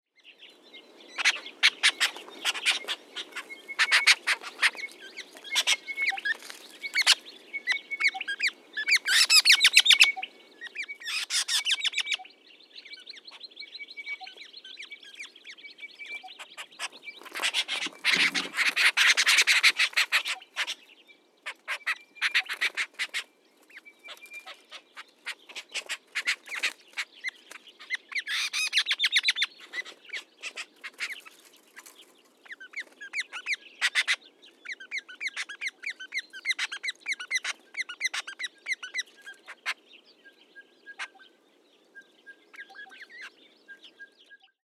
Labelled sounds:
Chestnut-crowned Babbler (Pomatostomus ruficeps)
- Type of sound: call
- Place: Paroo Darling National Park, New South Wales, Australia
- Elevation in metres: 120
- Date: 2021-10-02 08:00